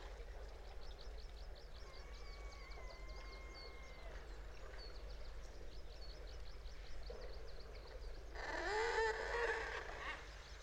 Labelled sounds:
Common Murre (Uria aalge)
- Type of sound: call